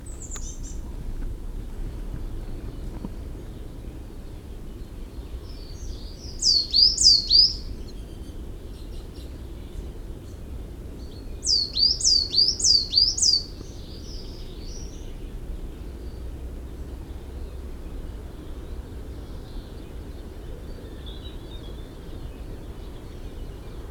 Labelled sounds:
Coal Tit (Periparus ater)
- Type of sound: song
- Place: Ryedale District (near West Lutton), North Yorkshire, England, United Kingdom
- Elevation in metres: 100
- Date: 2011-03-09 08:02